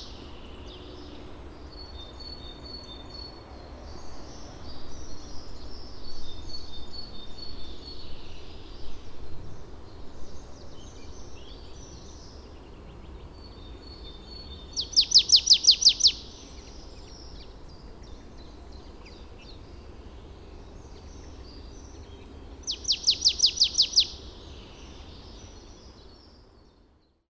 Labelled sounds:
Marsh Tit (Poecile palustris)
- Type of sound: song